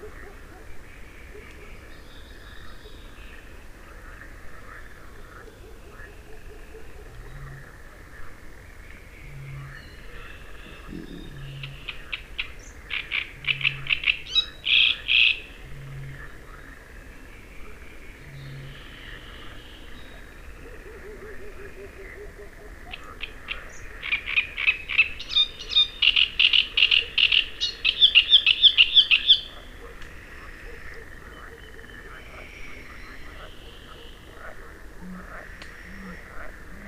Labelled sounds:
Great Reed Warbler (Acrocephalus arundinaceus)
- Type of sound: song